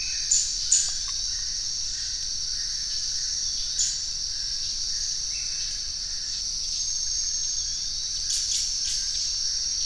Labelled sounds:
Wedge-billed Woodcreeper (Glyphorynchus spirurus)
- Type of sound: call
- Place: Bonampak, Chiapas, Mexico
- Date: 2003-04-10 18:30
- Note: ID certainty 100%. (Archiv. tape 165 side B track 19 seq. C)